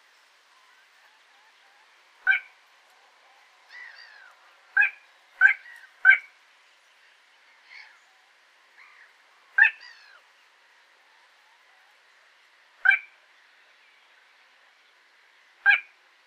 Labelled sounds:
Little Crake (Zapornia parva)
- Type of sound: song